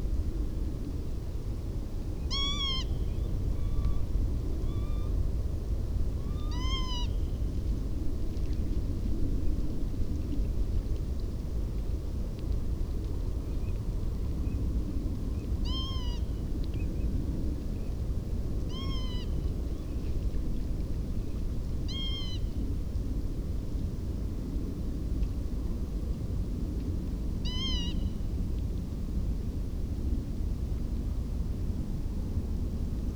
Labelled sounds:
Northern Lapwing (Vanellus vanellus)
- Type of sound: call
- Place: Tacumshin Lake (East End), County Wexford, Ireland
- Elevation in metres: 0
- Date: 2023-01-29 06:00
- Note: Typical call